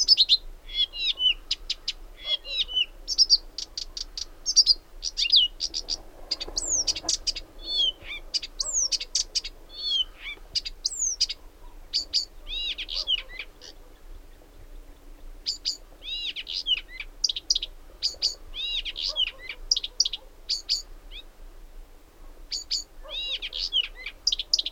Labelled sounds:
Blyth's Reed Warbler (Acrocephalus dumetorum)
- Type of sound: song